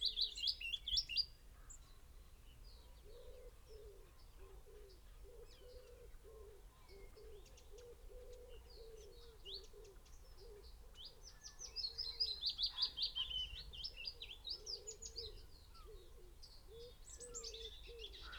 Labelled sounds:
Willow Warbler (Phylloscopus trochilus)